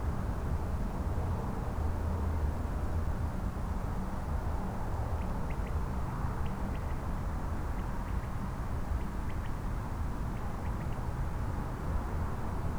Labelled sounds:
Common Quail (Coturnix coturnix)